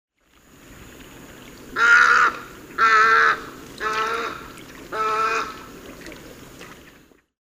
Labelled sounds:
Tricolored Heron (Egretta tricolor)
- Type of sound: flight call
- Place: Salt Lake WMA, Mims, Brevard County, Florida, United States
- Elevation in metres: 0
- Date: 2017-12-07 10:03